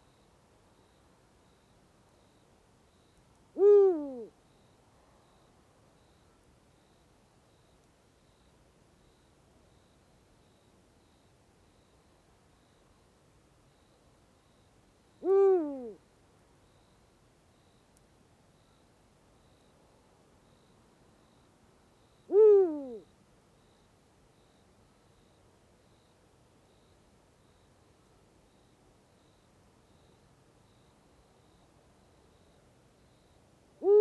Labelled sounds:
Eurasian Eagle-Owl (Bubo bubo)
- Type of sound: song